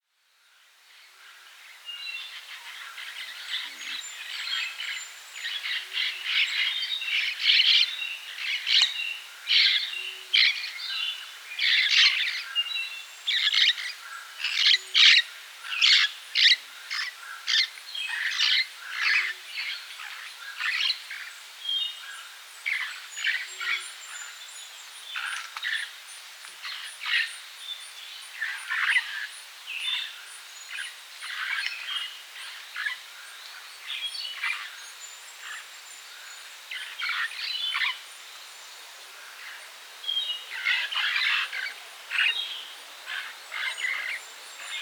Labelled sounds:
Flame-winged Parakeet (Pyrrhura calliptera)
- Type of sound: flight call
- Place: Finca Buenos Aires, Vereda Los Alpes, Recetor, Casanare, Colombia
- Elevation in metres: 2050
- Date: 2015-04-11 07:20